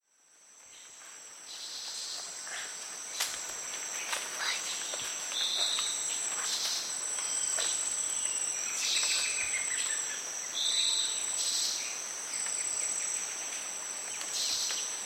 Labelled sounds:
Golden-sided Euphonia (Euphonia cayennensis)
- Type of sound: song
- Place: Montsinéry, sentier du bagne des Annamites, French Guiana
- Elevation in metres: 20
- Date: 2019-08-09 10:00